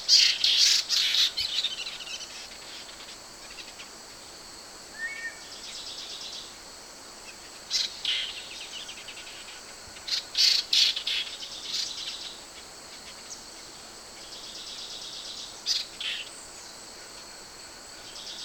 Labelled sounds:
Pin-striped Tit-Babbler (Mixornis gularis)